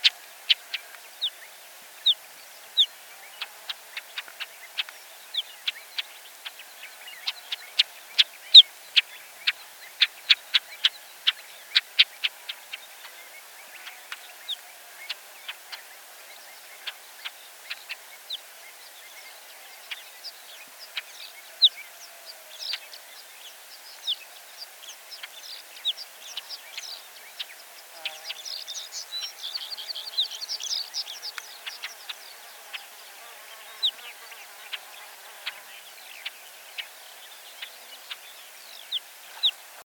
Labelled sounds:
Isabelline Wheatear (Oenanthe isabellina)
- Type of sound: call